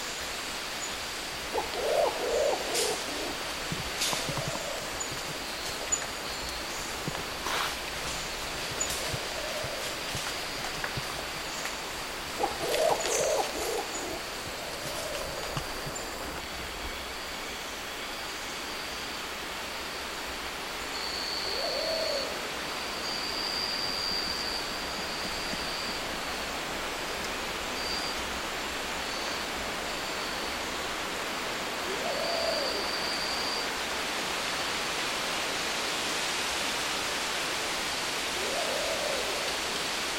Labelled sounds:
Green Imperial Pigeon (Ducula aenea)
- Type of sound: song
- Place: Tangkoko Nature Reserve, Sulawesi, Indonesia
- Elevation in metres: 10
- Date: 2013-09-20 06:30